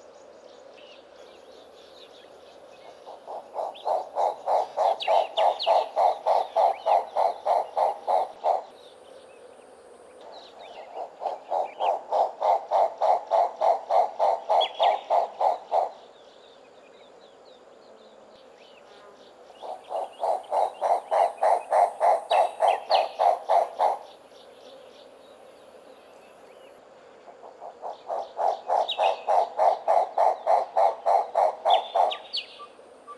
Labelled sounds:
Knysna Turaco (Tauraco corythaix)
- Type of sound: song